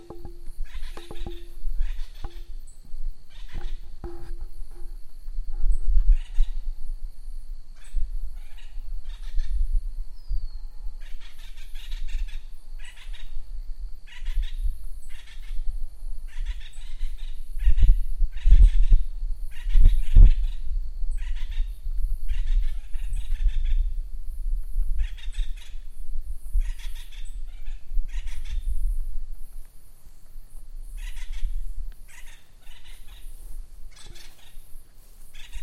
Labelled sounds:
Acorn Woodpecker (Melanerpes formicivorus)
- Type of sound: call, song
- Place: Santa Rosa de Osos, Antioquia, Colombia
- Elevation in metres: 2700
- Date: 2016-04-14 18:00
- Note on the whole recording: A group of approximately 5 individuals in a nesting colony on edge of high andean forest. Some postures were observed especially on trunks, but their meaning was not understood. Recording distance 20 meters without microphone